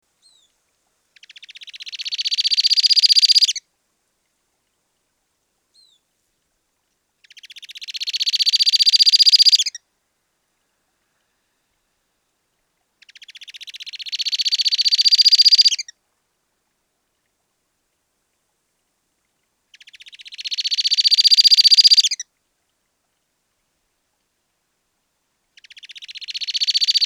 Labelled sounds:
Black-throated Thistletail (Asthenes harterti)
- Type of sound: song
- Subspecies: bejaranoi
- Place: Pojo, Carrasco, Cochabamba Department, Bolivia
- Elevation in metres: 2400
- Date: 2013-08-18 11:30
- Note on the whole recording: song in response to playback from a bird low in a dense stand of bamboo just below treeline